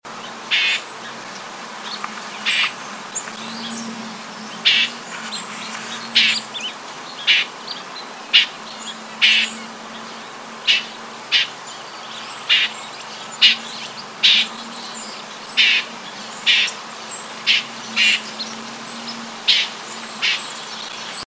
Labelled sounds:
Bewick's Wren (Thryomanes bewickii)
- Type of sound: call
- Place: Rocky Point Bird Observatory, Metchosin, Vancouver Island, BC, Canada
- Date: 2012-08-24 07:05